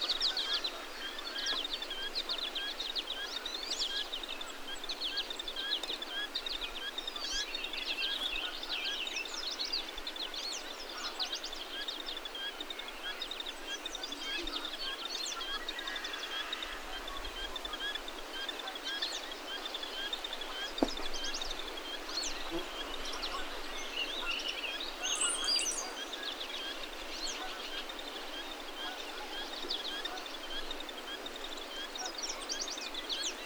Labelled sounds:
Killdeer (Charadrius vociferus)
- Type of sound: call